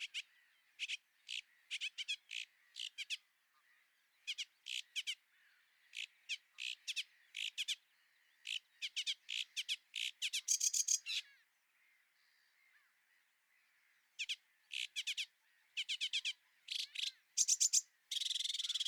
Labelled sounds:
Sedge Warbler (Acrocephalus schoenobaenus)
- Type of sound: song